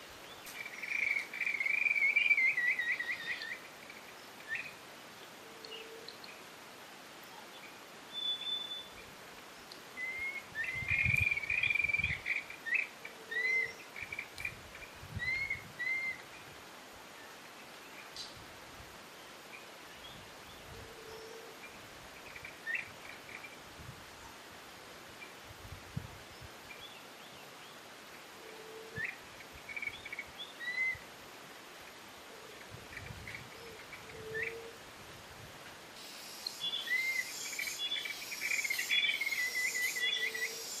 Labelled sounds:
Planalto Tyrannulet (Phyllomyias fasciatus)
- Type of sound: call, song
- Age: adult
- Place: Santa Rita do Novo Destino, Goiás, Chácara Jayrson, Brazil
- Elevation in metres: 500
- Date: 2022-07-29 10:23